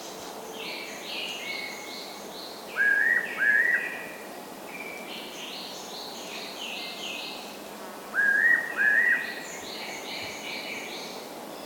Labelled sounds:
Fairy Pitta (Pitta nympha)
- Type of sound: song